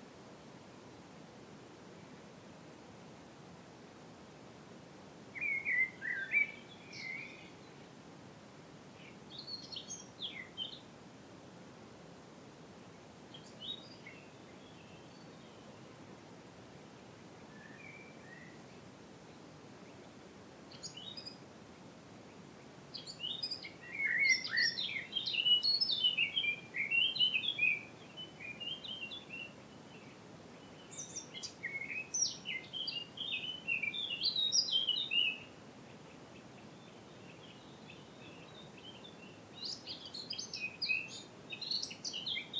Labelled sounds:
Eurasian Blackcap (Sylvia atricapilla)